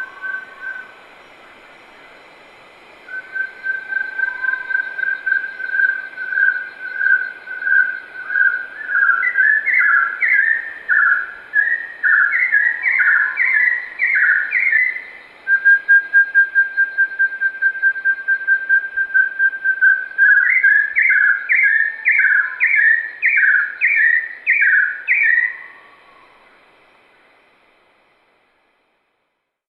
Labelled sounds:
Green-legged Partridge (Tropicoperdix chloropus)
- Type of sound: song